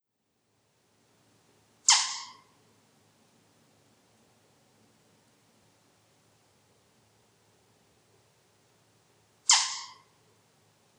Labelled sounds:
Boreal Owl (Aegolius funereus)
- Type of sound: call
- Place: Kåddis, Umeå, Västerbottens län, Sweden
- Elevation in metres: 60
- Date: 2022-10-04 04:00